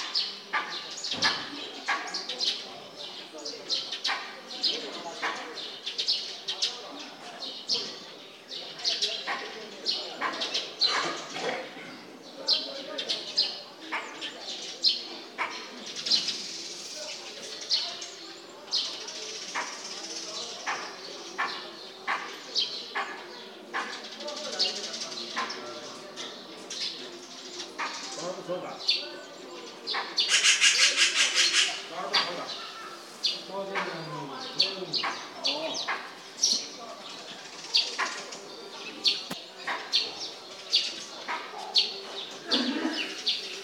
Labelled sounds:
Brown Eared Pheasant (Crossoptilon mantchuricum)
- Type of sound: call